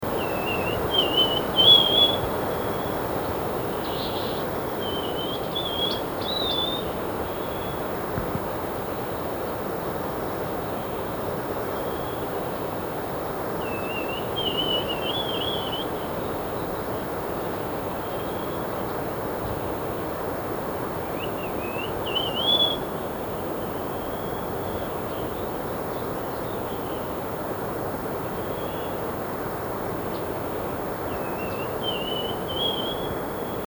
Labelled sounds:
Grey-headed Babbler (Stachyris poliocephala)
- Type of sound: song
- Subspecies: pulla
- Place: Tapan Road, West Sumatra, Sumatra, Indonesia
- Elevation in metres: 400